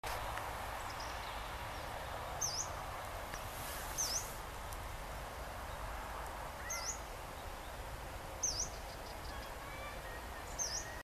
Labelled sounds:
Yellow-browed Warbler (Phylloscopus inornatus)
- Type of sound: call
- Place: Bay of Cádiz (near El Puerto de Santa María), Cádiz, Andalucía, Spain
- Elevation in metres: 5
- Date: 2012-12-11 11:08